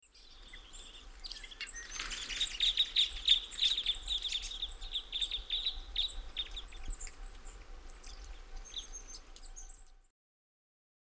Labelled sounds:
Red Crossbill (Loxia curvirostra)
- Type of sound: alarm call, call, flight call
- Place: Mława (near Mlawa), Mława County, Masovian Voivodeship, Poland
- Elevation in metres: 160
- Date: 2017-01-15 11:00